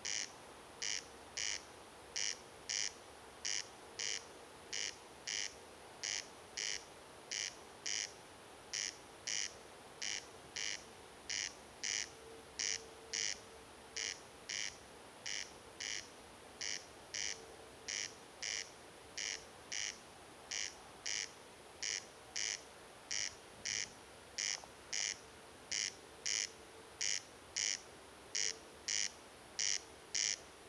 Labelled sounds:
Corn Crake (Crex crex)
- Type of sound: song